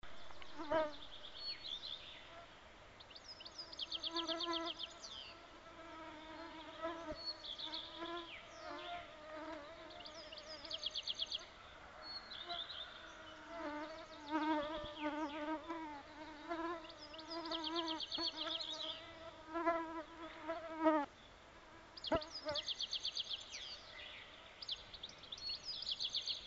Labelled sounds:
European Goldfinch (Carduelis carduelis)
- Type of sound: song
- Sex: male
- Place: Urzhumka, Zvenigovsky District, Mari El Republic, Russian Federation
- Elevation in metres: 60
- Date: 2013-06-01 07:00